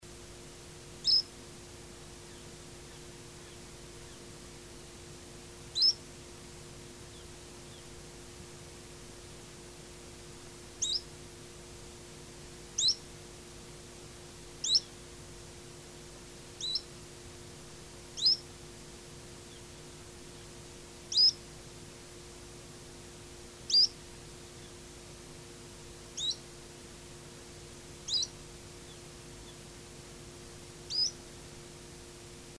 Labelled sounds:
White-chinned Thistletail (Asthenes fuliginosa)
- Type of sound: call
- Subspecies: plengei
- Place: Huánuco: Bosque Unchog, Peru
- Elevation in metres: 3500
- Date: 1983-11-15